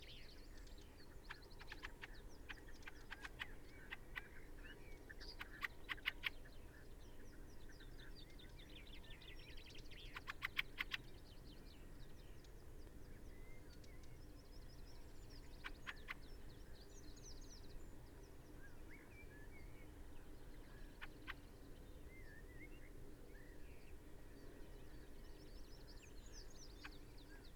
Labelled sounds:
Fieldfare (Turdus pilaris)
- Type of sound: call
- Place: Ryedale District, (near Helperthorpe), North Yorkshire, England, United Kingdom
- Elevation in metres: 80
- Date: 2019-04-19 05:27